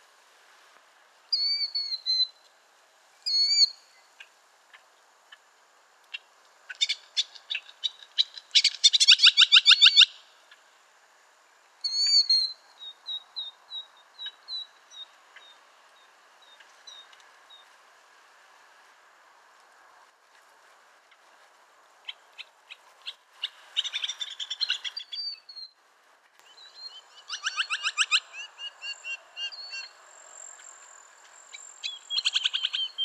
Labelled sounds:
Great-tailed Grackle (Quiscalus mexicanus)